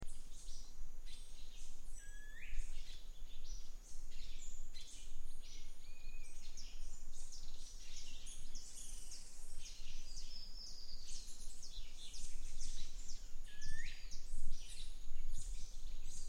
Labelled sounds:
Black-striped Woodcreeper (Xiphorhynchus lachrymosus)
- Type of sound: call
- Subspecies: lachrymosus
- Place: Rio Silanche, Pedro Vicente Maldonado, Pichincha, Ecuador
- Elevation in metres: 600
- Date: 2009-10-24 10:00
- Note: single inflected call note done twice